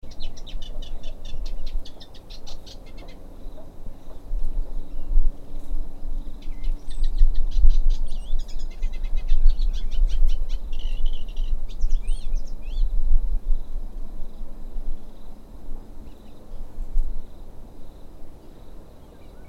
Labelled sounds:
African Reed Warbler (Acrocephalus baeticatus)
- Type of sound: song
- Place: Brits, Bojanala, North West, South Africa
- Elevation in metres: 1100
- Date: 2018-08-31 17:00
- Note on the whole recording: No change to original recording Dense riverine bush First bird seen this spring